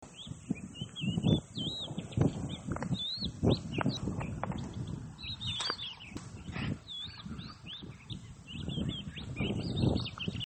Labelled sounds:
Thekla's Lark (Galerida theklae)
- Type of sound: song
- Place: Reguengos de Monsaraz, Évora, Portugal
- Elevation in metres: 220
- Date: 2015-07-11 09:10